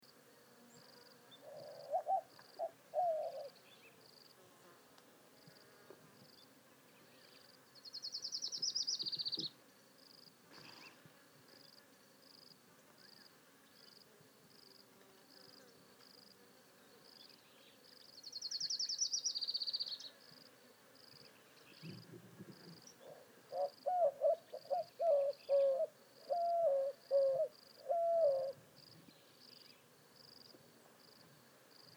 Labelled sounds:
White-winged Dove (Zenaida asiatica)
- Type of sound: call, song
- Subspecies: mearnsi
- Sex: male
- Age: adult
- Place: San Simon Cienega, Cochise County, Arizona, United States
- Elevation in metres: 1100
- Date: 2020-04-14 08:36
- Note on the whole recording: one bird singing, then two birds got together, and there were soft, muffled courting calls (e.g., after 1:20) and, after 1:40, wingbeats as they chased around inside the clump of salt cedars, where I couldn't see what happened (copulation?); eventually two birds departed, one following the other